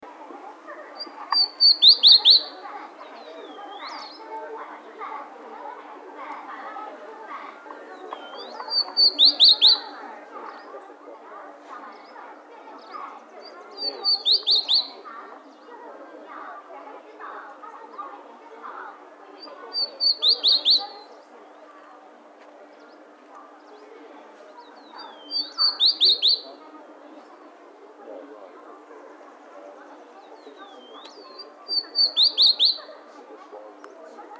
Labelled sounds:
Chestnut-crowned Bush Warbler (Cettia major)
- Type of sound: song
- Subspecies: major
- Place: Emei Shan summit (Leshan), Sichuan, China
- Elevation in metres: 3080
- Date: 2013-05-21 10:30